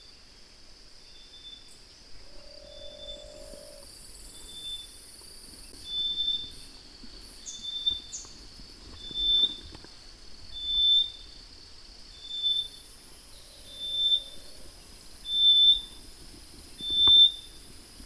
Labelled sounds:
Black-faced Rufous Warbler (Bathmocercus rufus)
- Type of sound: song